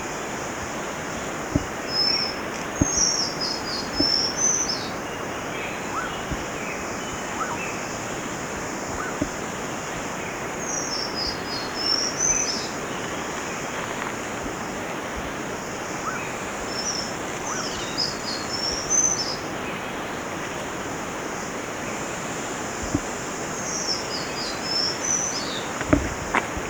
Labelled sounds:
White-gorgeted Flycatcher (Anthipes monileger)
- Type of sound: song
- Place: Bach Ma National Park, Vietnam
- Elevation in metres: 1000
- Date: 2000-04-27